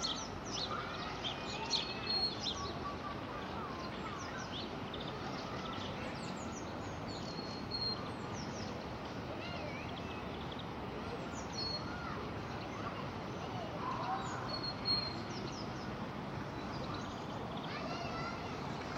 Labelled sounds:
Great Tit (Parus major)
- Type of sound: song